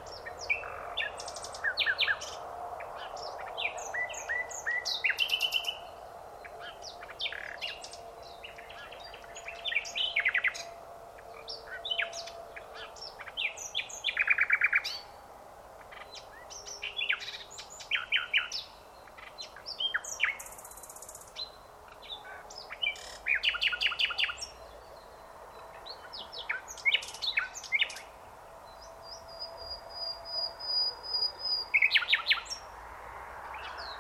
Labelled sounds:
Common Nightingale (Luscinia megarhynchos)
- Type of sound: song